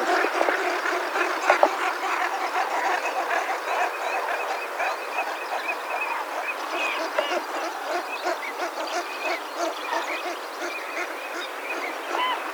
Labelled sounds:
Red-crested Pochard (Netta rufina)
- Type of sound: flight call
- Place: Vauvert, Gard, Occitanie, France
- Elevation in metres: 0
- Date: 2017-02-24 17:00